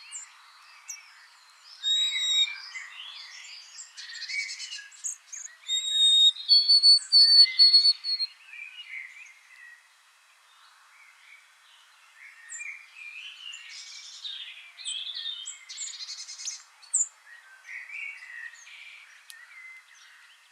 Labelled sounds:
White-throated Sparrow (Zonotrichia albicollis)
- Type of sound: song